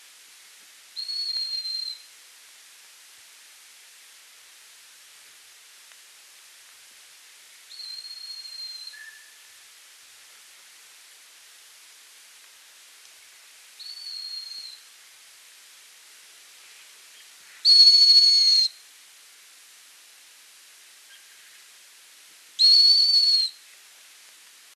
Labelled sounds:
Patagonian Tyrant (Colorhamphus parvirostris)
- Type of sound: call